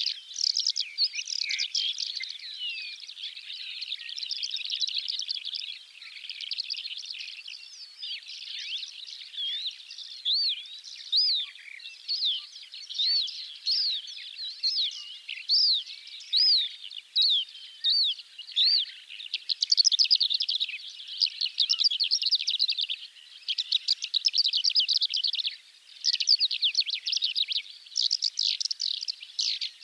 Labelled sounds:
Mediterranean Short-toed Lark (Alaudala rufescens)
- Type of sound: song